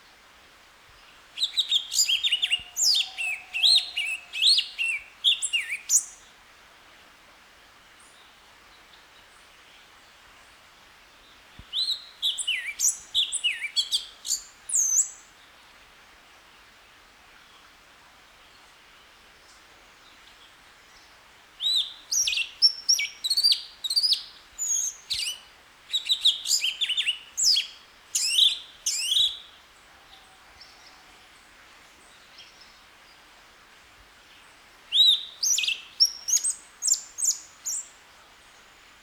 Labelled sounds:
Yellow-legged Thrush (Turdus flavipes)
- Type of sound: song